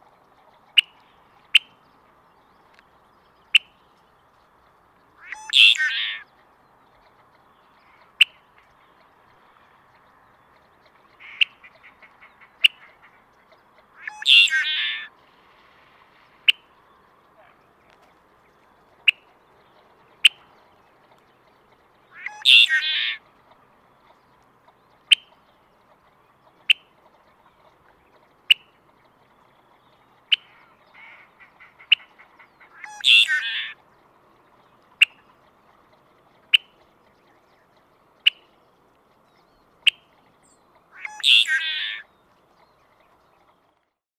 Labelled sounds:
Red-winged Blackbird (Agelaius phoeniceus)